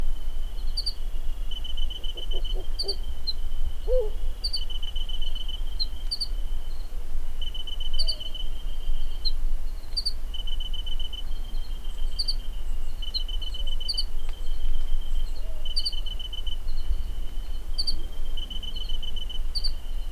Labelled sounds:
Rufous-banded Owl (Strix albitarsis)
- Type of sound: song
- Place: Bolivia Tokoaque, Madidi NP, La Paz, Bolivia
- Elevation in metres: 2350
- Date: 2012-02-29 05:35